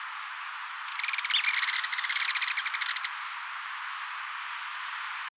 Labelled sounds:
Pied-crested Tit-Tyrant (Anairetes reguloides)
- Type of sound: call
- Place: Cuya, Arica, Región de Tarapacá, Chile
- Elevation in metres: 110
- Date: 2016-12-15 14:00